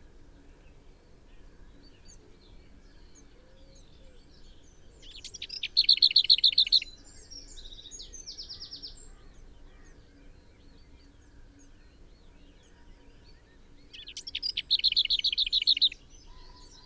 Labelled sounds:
Lesser Whitethroat (Curruca curruca)
- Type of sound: song